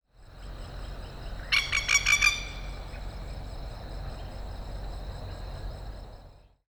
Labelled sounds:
Masked Lapwing (Vanellus miles)
- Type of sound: call
- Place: Nuga Nuga National Park, Queensland, Australia
- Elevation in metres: 280
- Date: 2022-01-27 06:00